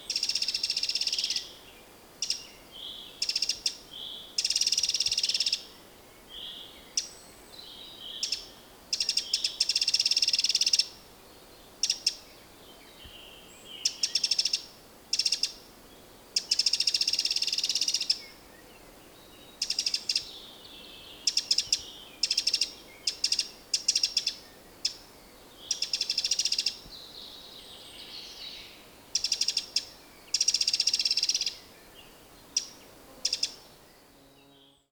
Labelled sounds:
Eurasian Wren (Troglodytes troglodytes)
- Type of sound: alarm call